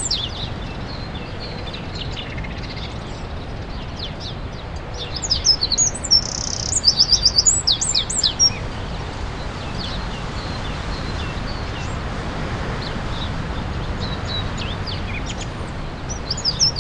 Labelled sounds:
Eurasian Wren (Troglodytes troglodytes)
- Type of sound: song